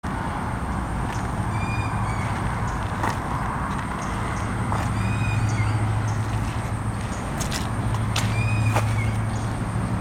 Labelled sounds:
Red-wattled Lapwing (Vanellus indicus)
- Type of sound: call
- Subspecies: atronuchalis
- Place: Tambon Nong Kae, Amphoe Hua Hin, Chang Wat Prachuap Khiri Khan, Thailand
- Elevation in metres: 20
- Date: 2016-01-17 09:00